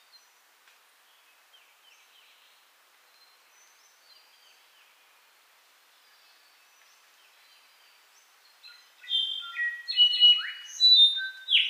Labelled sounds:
Slate-colored Solitaire (Myadestes unicolor)
- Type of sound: song